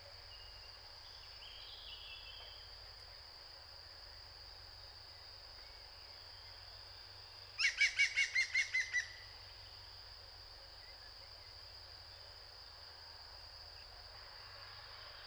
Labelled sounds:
European Green Woodpecker (Picus viridis)
- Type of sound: song